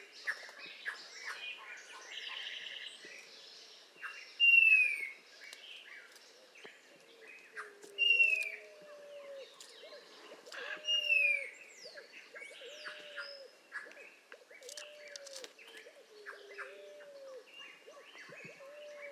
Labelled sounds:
Red-billed Pigeon (Patagioenas flavirostris)
- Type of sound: song